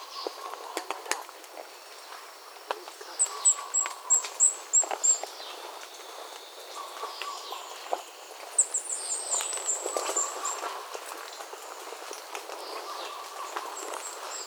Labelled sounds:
Grey-crowned Tetraka (Xanthomixis cinereiceps)
- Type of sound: song